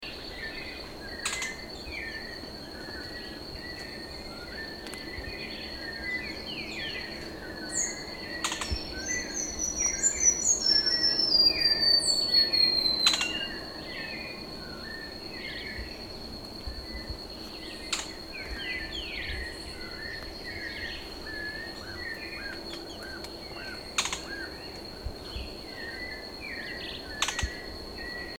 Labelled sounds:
Canebrake Groundcreeper (Clibanornis dendrocolaptoides)
- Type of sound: call
- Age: adult
- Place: Palmeira, Paraná, Brazil
- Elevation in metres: 900
- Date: 2021-01-08 19:30